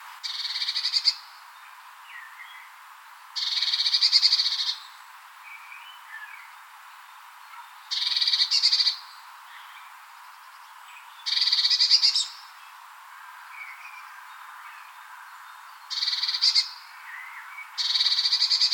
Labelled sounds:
Eurasian Blue Tit (Cyanistes caeruleus)
- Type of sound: call
- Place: Augsburg, Vogelmauer 13, Germany
- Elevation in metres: 480
- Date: 2016-02-07 08:30
- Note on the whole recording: "alarm" -- in neighbours gardens